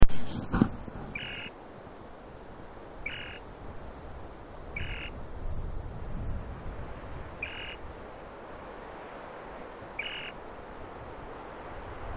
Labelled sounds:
Loggerhead Shrike (Lanius ludovicianus)
- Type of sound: call
- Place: Box Canyon, Socorro county, NM, United States
- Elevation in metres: 1700
- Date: 2017-04-25 07:55
- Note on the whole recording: Single note call. Widely scattered juniper grassland. Bird called from near the top of several different junipers. Very windy cold morning with intermittent light rain